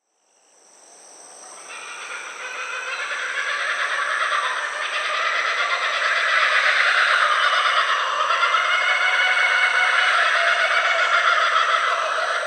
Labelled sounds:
Laughing Kookaburra (Dacelo novaeguineae)
- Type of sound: song
- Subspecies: novaeguineae
- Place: Tully Falls National Park, Queensland, Australia
- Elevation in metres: 850
- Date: 2017-01-23 08:30